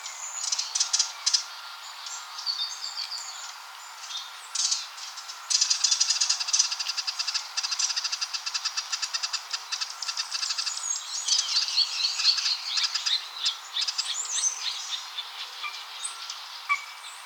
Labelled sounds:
Ruby-crowned Kinglet (Corthylio calendula)
- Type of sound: call
- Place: Mesa, Maricopa County, Arizona, United States
- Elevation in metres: 400
- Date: 2019-12-09 10:44